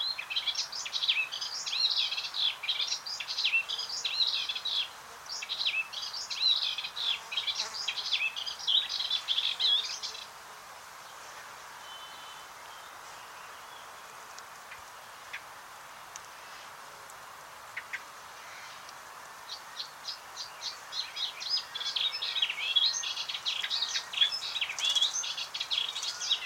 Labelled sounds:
Melodious Warbler (Hippolais polyglotta)
- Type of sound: song